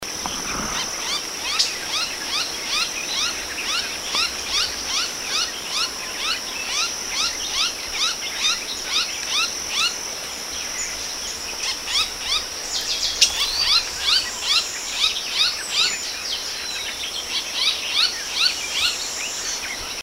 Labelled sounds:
Western Greenbul (Arizelocichla tephrolaema)
- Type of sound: call, song
- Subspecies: bamendae
- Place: Mount Oku, Bamenda Highlands, Cameroon
- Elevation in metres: 2300
- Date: 2012-04-05
- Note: several birds in a mixed bird party